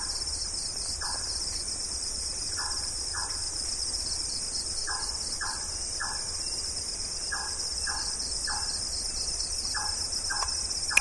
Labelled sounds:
Large-tailed Nightjar (Caprimulgus macrurus)
- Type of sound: song